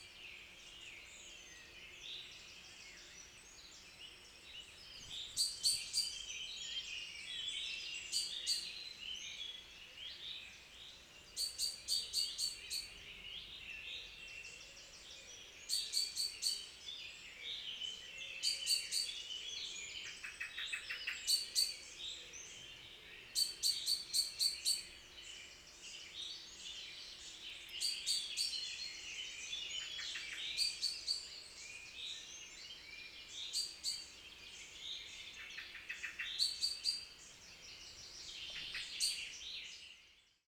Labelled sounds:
Common Blackbird (Turdus merula)